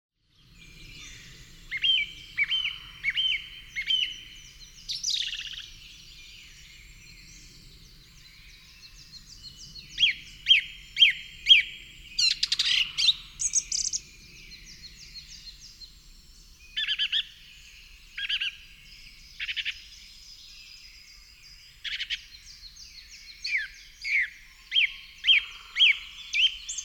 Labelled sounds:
Song Thrush (Turdus philomelos)
- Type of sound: song
- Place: Bierbeek, Vlaams-Brabant, Vlaanderen, Belgium
- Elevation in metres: 110
- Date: 2021-02-21 07:40
- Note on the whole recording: Song during dawn chorus